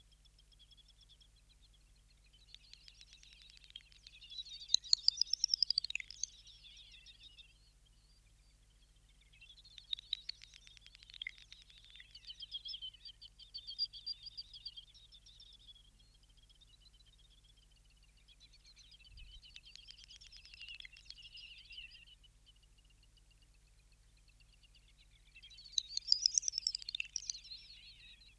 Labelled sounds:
Great Snipe (Gallinago media)